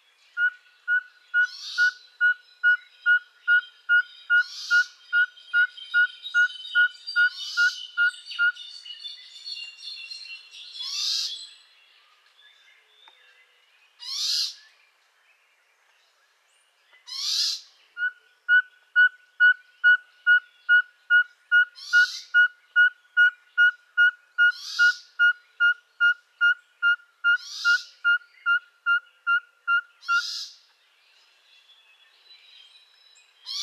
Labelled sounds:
Colima Pygmy Owl (Glaucidium palmarum)
- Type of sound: song